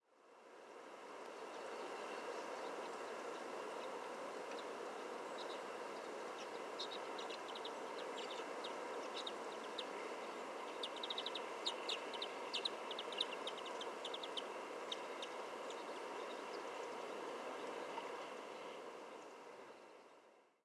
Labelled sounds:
European Greenfinch (Chloris chloris)
- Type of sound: flight call
- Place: Landsort, Nynäshamn Municipality, Stockholms län, Sweden
- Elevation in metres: 10
- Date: 2023-11-07 09:00